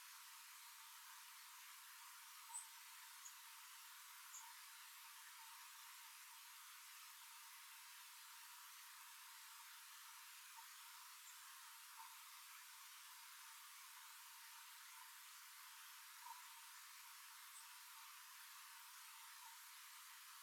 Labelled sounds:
Marsh Tit (Poecile palustris)
- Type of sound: call